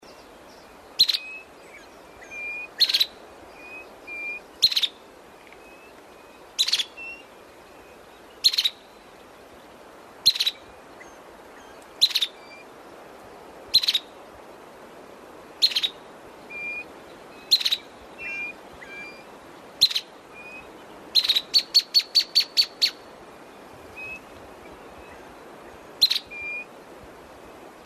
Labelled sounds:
White-throated Tyrannulet (Mecocerculus leucophrys)
- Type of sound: call, song
- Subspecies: rufomarginatus
- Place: Ecuador Parque Nacional Cayambe Coca - Laguna San Marcos, Ecuador
- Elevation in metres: 3400
- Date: 2012-08-14 07:00